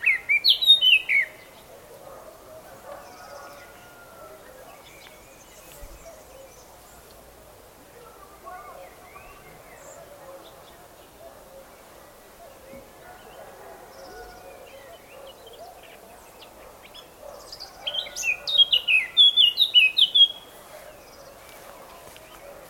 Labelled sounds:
Eurasian Blackcap (Sylvia atricapilla)
- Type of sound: song